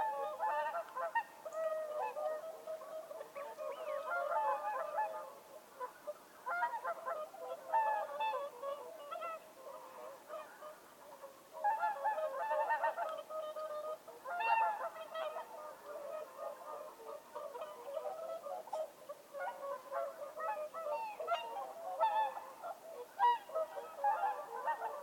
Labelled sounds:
Whooper Swan (Cygnus cygnus)